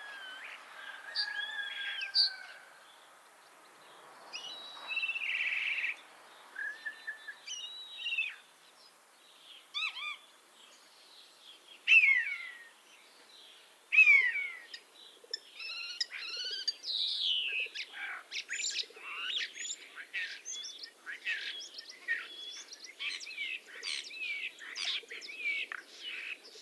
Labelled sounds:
Common Starling (Sturnus vulgaris)